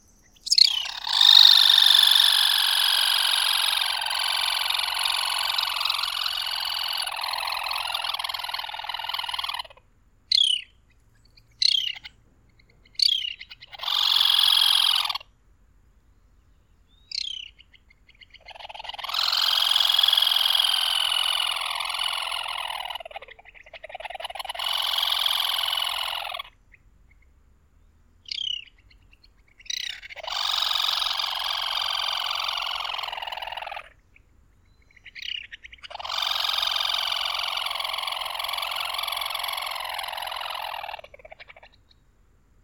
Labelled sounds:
Rufous-sided Crake (Laterallus melanophaius)
- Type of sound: song
- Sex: female, male
- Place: Botucatu, São Paulo, Brazil
- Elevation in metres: 800
- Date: 2019-08-15 11:00